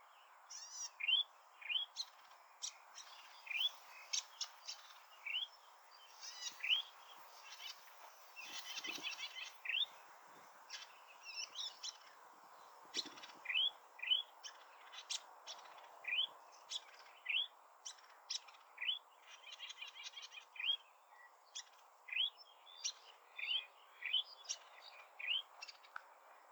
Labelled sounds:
Golden-headed Cisticola (Cisticola exilis)
- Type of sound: song
- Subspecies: courtoisi
- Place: She Shan, Lam Tsuen, Hong Kong, China
- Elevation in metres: 70
- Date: 2022-03-20 00:00
- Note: Recorded in grassland by John Allcock. Normalised, 8dB NR, 24dB HP 800Hz